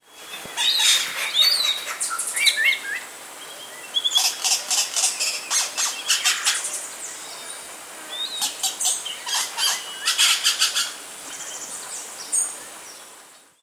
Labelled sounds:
Yellow-rumped Cacique (Cacicus cela)
- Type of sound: call
- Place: Roura, Beauséjour, French Guiana
- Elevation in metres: 110
- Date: 2019-11-20 09:30